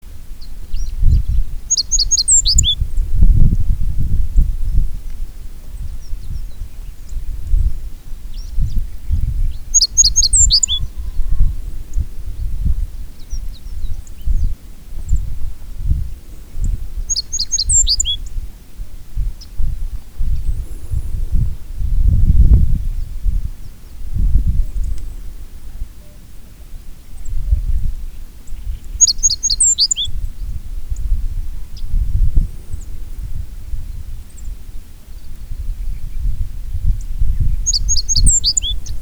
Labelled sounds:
Japanese Reed Bunting (Emberiza yessoensis)
- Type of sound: song
- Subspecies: continentalis
- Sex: male
- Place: Khasanskiy rayon, Primorskiy kray, Russian Federation
- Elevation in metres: 130
- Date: 2015-05-28 10:00